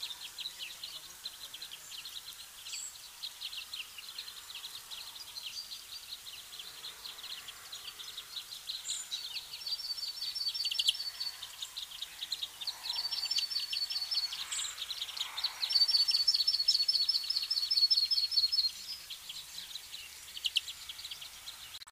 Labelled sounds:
Red Crossbill (Loxia curvirostra)